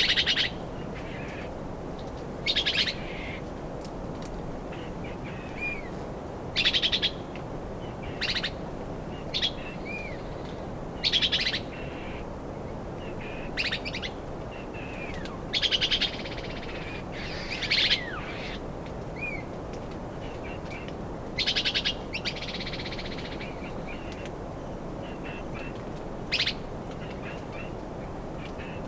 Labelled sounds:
Western Fire-eye (Pyriglena maura)